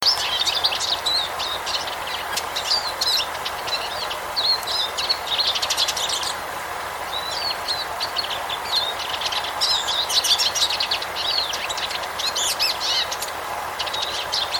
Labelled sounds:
Eurasian Siskin (Spinus spinus)
- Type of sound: song
- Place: Kuligow, Mazowieckie region, Poland
- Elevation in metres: 60
- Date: 2009-04-04